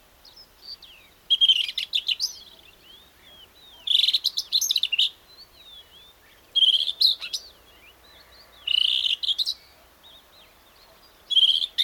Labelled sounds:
Rufous-tailed Scrub Robin (Cercotrichas galactotes)
- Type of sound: song